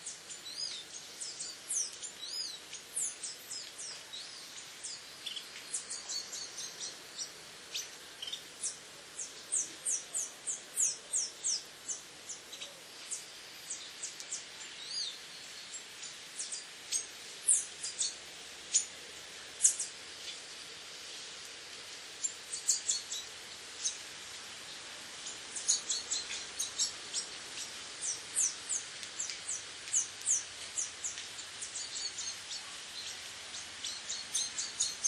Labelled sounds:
Green-headed Tanager (Tangara seledon)